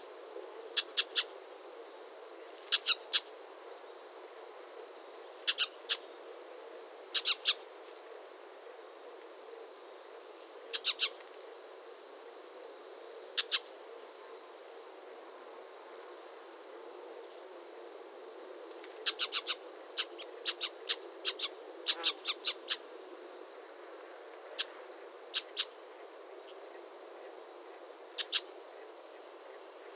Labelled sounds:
Red-backed Shrike (Lanius collurio)
- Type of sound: call